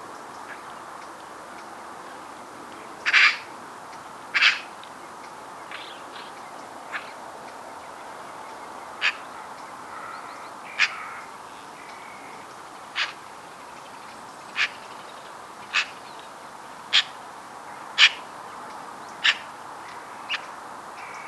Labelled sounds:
Eurasian Magpie (Pica pica)
- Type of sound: call